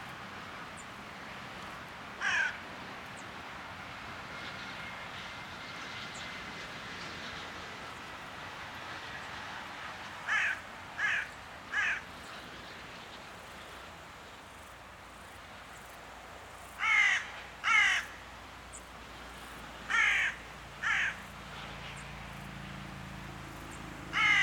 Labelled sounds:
Carrion Crow (Corvus corone)
- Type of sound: call